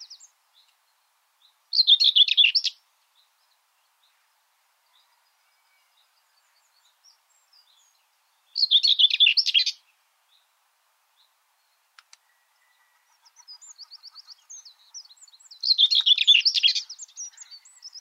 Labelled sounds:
Common Whitethroat (Curruca communis)
- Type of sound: song